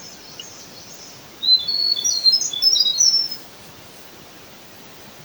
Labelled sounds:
Himalayan Shortwing (Brachypteryx cruralis)
- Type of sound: song
- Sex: male
- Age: adult
- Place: Che Tao, Mù Cang Chải, Yên Bái, Vietnam
- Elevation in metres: 2200
- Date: 2023-03-17 09:30